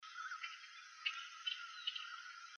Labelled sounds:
Ticking Doradito (Pseudocolopteryx citreola)
- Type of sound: respuesta playback
- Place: Argentina Rincón Potrero, Santa Fe province, Argentina
- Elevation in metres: 0
- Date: 2012-09-21 09:05